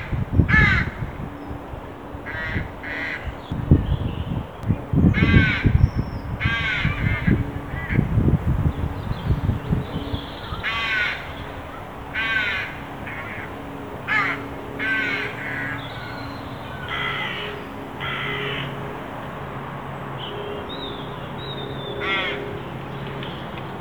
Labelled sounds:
Rook (Corvus frugilegus)